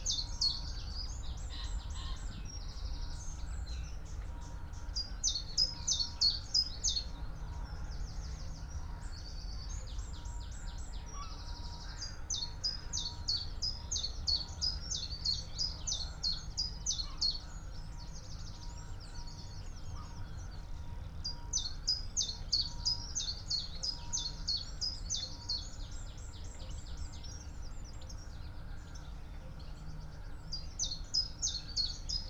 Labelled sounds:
Eurasian Blackcap (Sylvia atricapilla)
- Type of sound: song